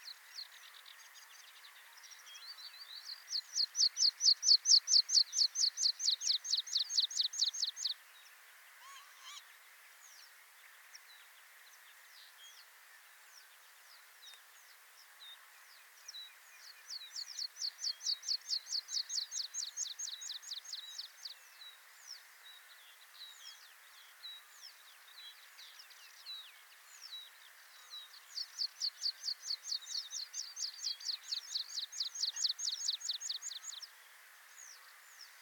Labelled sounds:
Meadow Pipit (Anthus pratensis)
- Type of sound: song